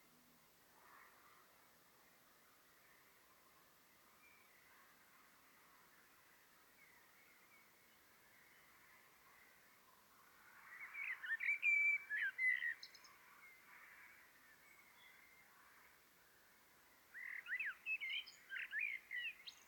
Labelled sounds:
Common Blackbird (Turdus merula)
- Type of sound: song